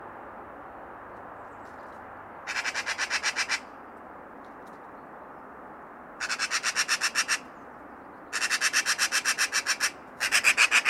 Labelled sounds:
Eurasian Magpie (Pica pica)
- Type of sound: alarm call
- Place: Karlstad, Karlstad, Värmlands län, Sweden
- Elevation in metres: 60
- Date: 2020-10-17 06:00
- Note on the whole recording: Very loud